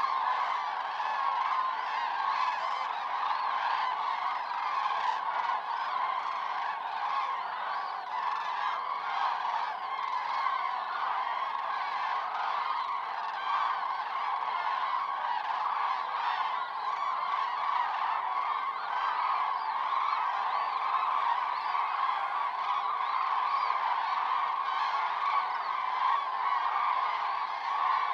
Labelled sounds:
Common Crane (Grus grus)